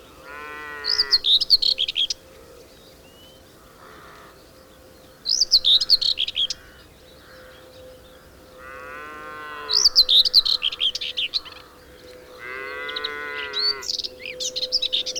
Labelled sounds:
Common Whitethroat (Curruca communis)
- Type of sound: song